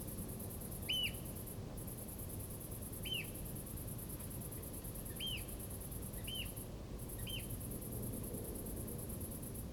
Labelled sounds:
Eurasian Oystercatcher (Haematopus ostralegus)
- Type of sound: nocturnal flight call
- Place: Arrondissement de Caen (near Feuguerolles-Bully), Calvados, Normandie, France
- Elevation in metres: 60
- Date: 2022-08-25 00:28